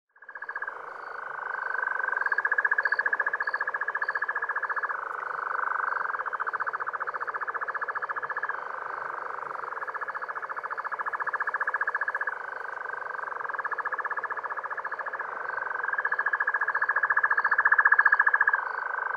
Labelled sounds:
Square-tailed Nightjar (Caprimulgus fossii)
- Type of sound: call, song
- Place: Mutinondo Wilderness area, Northern Province, Zambia
- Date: 2016-09-11 20:00